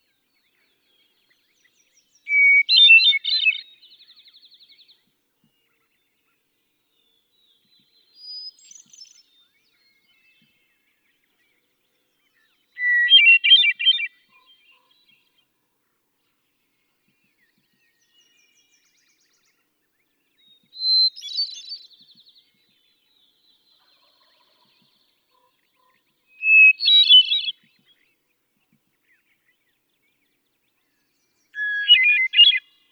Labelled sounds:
Hermit Thrush (Catharus guttatus)
- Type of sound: song